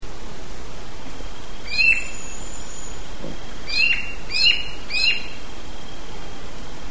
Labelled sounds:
Hauxwell's Thrush (Turdus hauxwelli)
- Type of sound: call
- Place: Guus Knijnenburg's Farm, Santa Cruz, Bolivia
- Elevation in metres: 275
- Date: 1994-02-15 14:30